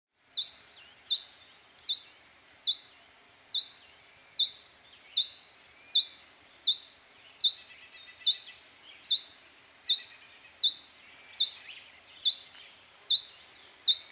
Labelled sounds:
Hutton's Vireo (Vireo huttoni)
- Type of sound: song
- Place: Super Trail, Madera Canyon, Continental, Arizona, United States
- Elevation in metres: 1800
- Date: 2012-07-25 08:44